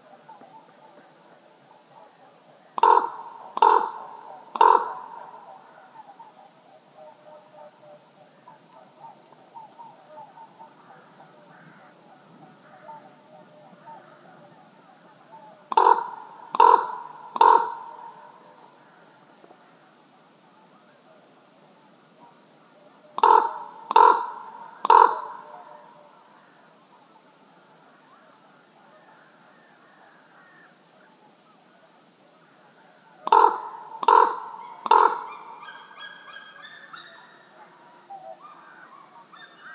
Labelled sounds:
Northern Raven (Corvus corax)
- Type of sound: call